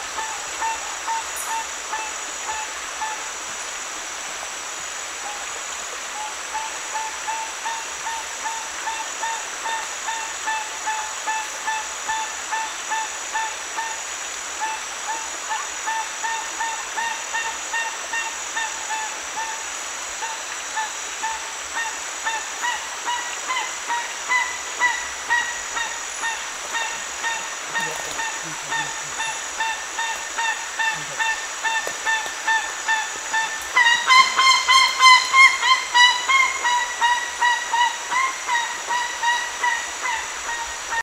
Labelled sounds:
Crested Guan (Penelope purpurascens)
- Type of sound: Call